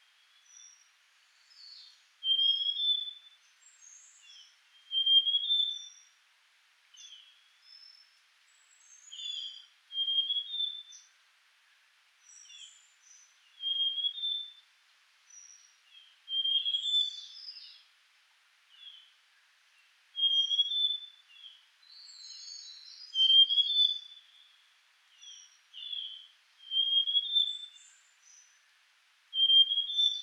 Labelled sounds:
Large Niltava (Niltava grandis)
- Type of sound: song